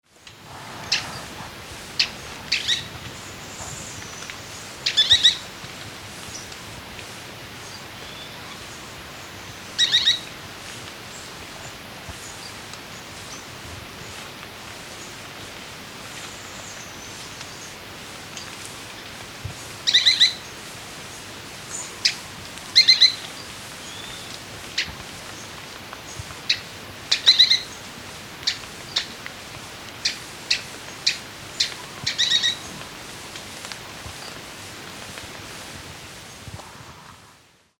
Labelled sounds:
Blackish-headed Spinetail (Synallaxis tithys)
- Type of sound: call
- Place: El Oro: Carcabon, Arenillas Ecological Reserve, Ecuador
- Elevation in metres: 20
- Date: 2002-08-03 10:45